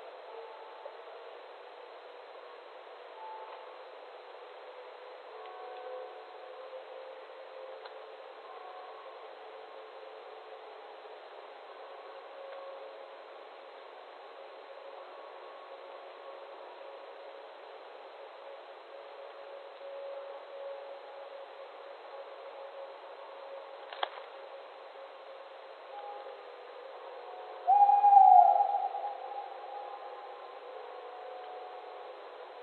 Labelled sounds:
Tawny Owl (Strix aluco)
- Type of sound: song